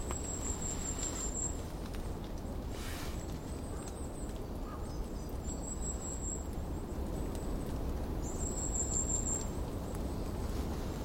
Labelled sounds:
Common Firecrest (Regulus ignicapilla)
- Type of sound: call